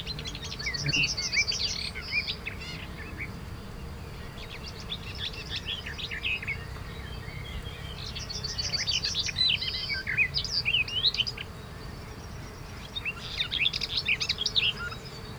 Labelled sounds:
Garden Warbler (Sylvia borin)